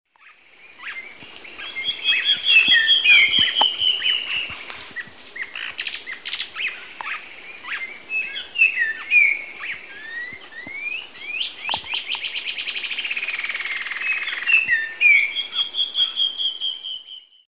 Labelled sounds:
Red-crowned Ant Tanager (Habia rubica)
- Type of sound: song
- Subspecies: rhodinolaema
- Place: Pastaza: Kapawi area, Ecuador
- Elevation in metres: 250
- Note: Moore et al. 2013: Bird Sounds of Ecuador DVD. From understory flock